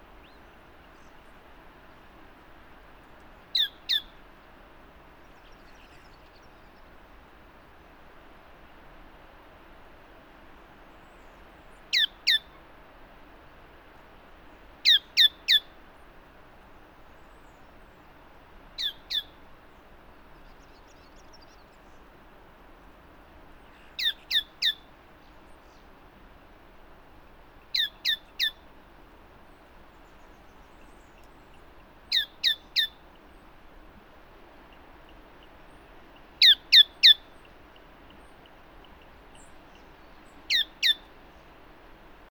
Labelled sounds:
Tschudi's Tapaculo (Scytalopus acutirostris)
- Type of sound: call